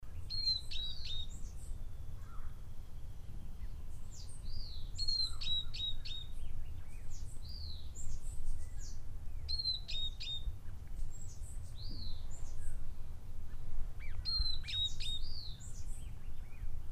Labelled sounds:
Southern Beardless Tyrannulet (Camptostoma obsoletum)
- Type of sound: song
- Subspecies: pusillum
- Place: San Isidro (Predio Corponor), vereda El Tabiro, San Cayetano, Norte de Santander, Colombia
- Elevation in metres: 380
- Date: 2009-12-16 07:30